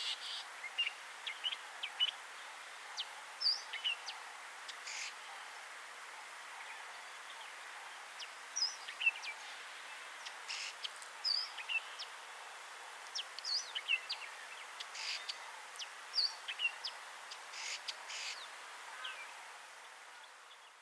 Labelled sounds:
Southern Fiscal (Lanius collaris)
- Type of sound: song